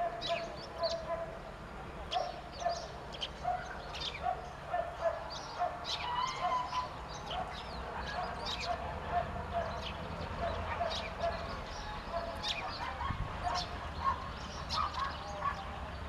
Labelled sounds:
Eurasian Tree Sparrow (Passer montanus)